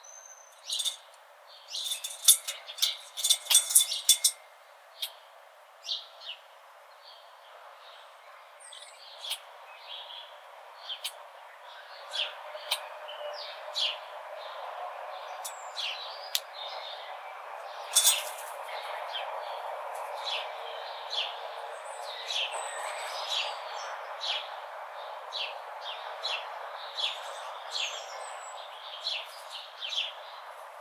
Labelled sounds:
House Sparrow (Passer domesticus)